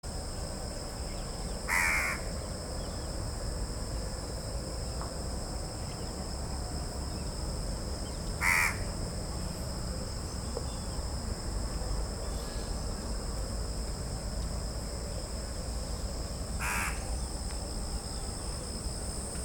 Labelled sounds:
House Crow (Corvus splendens)
- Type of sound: call
- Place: Bardez (near Calangute), North Goa, Goa, India
- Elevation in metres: 10
- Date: 2014-11-18 08:30